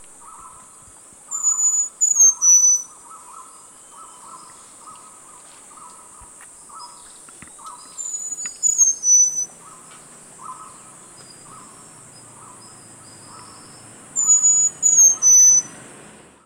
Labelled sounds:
Small Niltava (Niltava macgrigoriae)
- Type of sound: song
- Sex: male
- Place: KM38 Roadside, Doi Inthanon National Park, Thailand
- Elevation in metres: 1700
- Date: 2014-03-04 10:00
- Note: One male in lower storey in small trees, along side of the road opposite 1665m marker at km 37.5